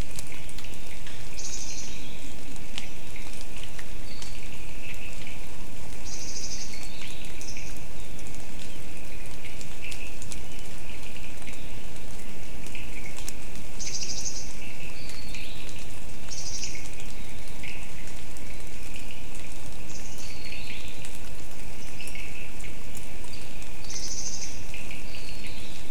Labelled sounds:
Black-and-orange Flycatcher (Ficedula nigrorufa)
- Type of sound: call